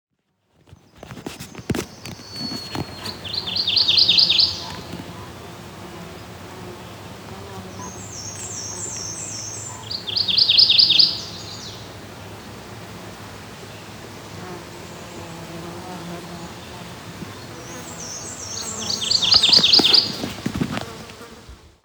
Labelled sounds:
Mourning Warbler (Geothlypis philadelphia)
- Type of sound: song
- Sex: male
- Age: adult
- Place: Sax-Zim Bog (Owl Ave), St. Louis County, Minnesota, United States
- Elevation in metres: 400
- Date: 2023-06-23 12:19